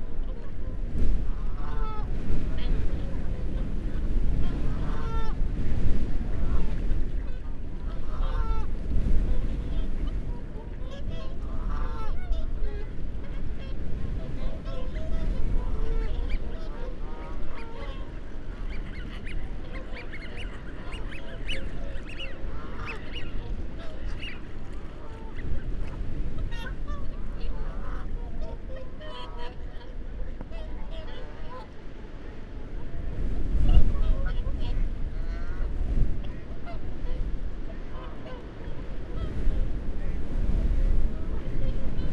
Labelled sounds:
Whooper Swan (Cygnus cygnus)